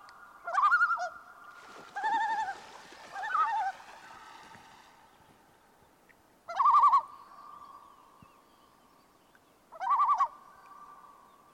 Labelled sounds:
Common Loon (Gavia immer)
- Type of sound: duet